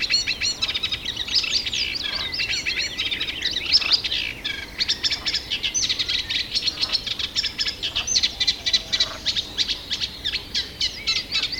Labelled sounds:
Eurasian Reed Warbler (Acrocephalus scirpaceus)
- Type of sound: song